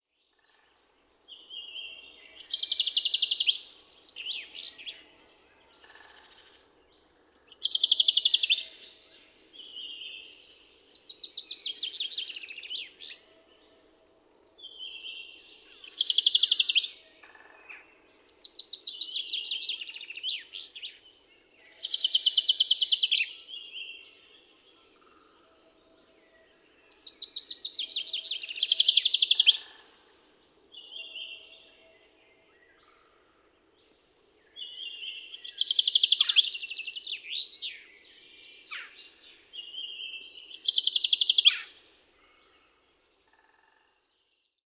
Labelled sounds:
Common Chaffinch (Fringilla coelebs)
- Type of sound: aberrant, song
- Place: Norra Långsbo, Delsbo, Hälsingland, Sweden
- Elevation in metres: 50
- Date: 2022-04-15 05:36
- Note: SNR: 57 dB(ISO/ITU) Recorded: General observations: Song heard from some densely growing spruces. Next to a field. Clear skies. Temperature: -2°C/28.4 °F. No wind. Recording remarks: Aberrant song type. Bird was unfortunately not seen, but I believe that the hook at the end of each phrase reveals that it's a Chaffinch, Fringilla coelebs, singing. Compare with the end note of the typical Chaffinch song in the background of the recording, at 0:10.9. In general the phrases has kind of the same phrasing as in this recording. Sound classification and description: Cramp, S. and Perrins, C. M. (ed.) (1994) The Birds of the Western Palearctic, Volume 8: Crows to Finches. Oxford University Press, Oxford. Other distinguishable species: